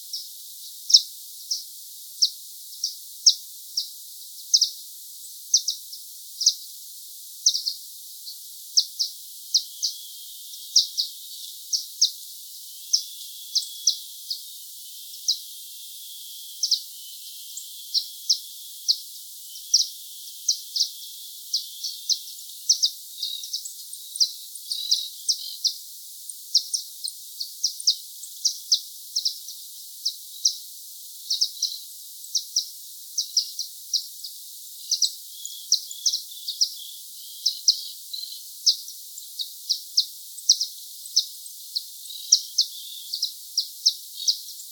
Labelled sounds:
Rufous-collared Sparrow (Zonotrichia capensis)
- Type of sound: call